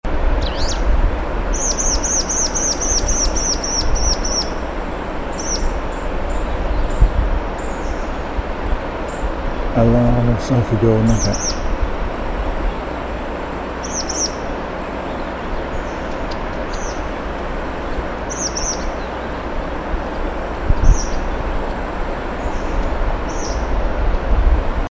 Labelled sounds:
Sulphur-billed Nuthatch (Sitta oenochlamys)
- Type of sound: call
- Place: Luzon, Philippines
- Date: 2003-01-03
- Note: alarm calls